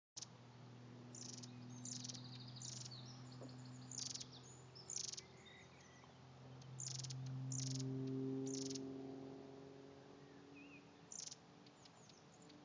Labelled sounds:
Long-tailed Tit (Aegithalos caudatus)
- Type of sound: call
- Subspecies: rosaceus
- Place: Great Britain (near Yarwell), Northamptonshire, England, United Kingdom
- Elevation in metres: 60
- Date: 2019-03-20 13:52
- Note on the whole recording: Calls from a pair collecting nest material along hedgerow